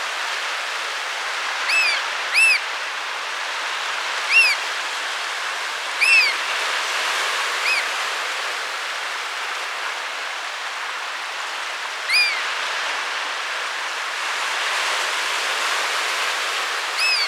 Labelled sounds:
Black Oystercatcher (Haematopus bachmani)
- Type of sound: call